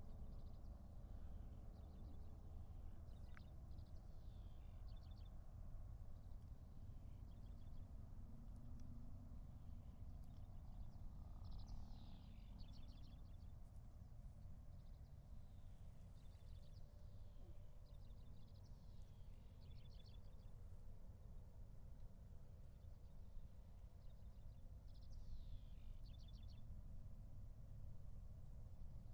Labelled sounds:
Puna Pipit (Anthus brevirostris)
- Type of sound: song